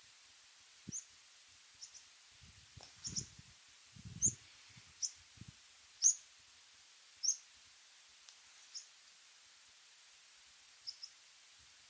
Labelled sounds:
Water Pipit (Anthus spinoletta)
- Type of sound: call
- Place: Ghisoni, Corse-du-Sud, Corse, France
- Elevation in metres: 2300
- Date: 2019-09-02 10:30